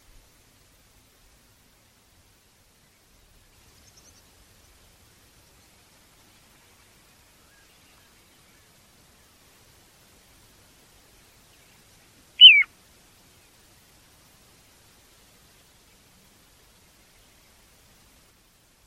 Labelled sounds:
Little Ringed Plover (Charadrius dubius)